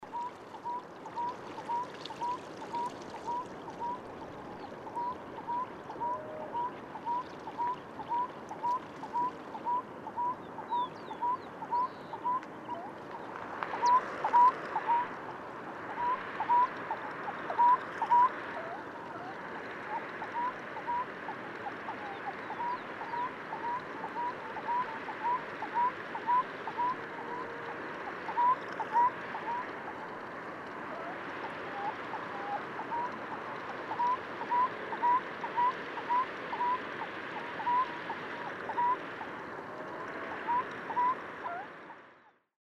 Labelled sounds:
Grey-breasted Seedsnipe (Thinocorus orbignyianus)
- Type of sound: song
- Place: Embalse El Yeso, Región Metropolitana, Chile
- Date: 2018-11-30 12:00